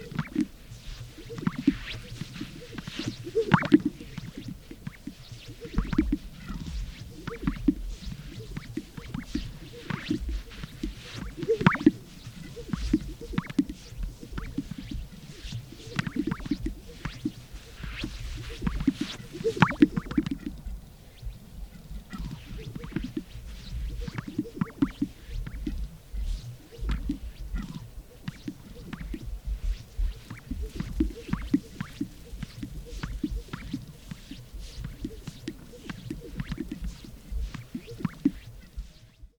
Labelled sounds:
Sage Grouse (Centrocercus urophasianus)
- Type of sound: song